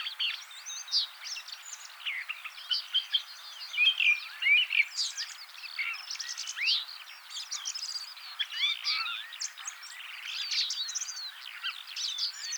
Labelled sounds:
Song Thrush (Turdus philomelos)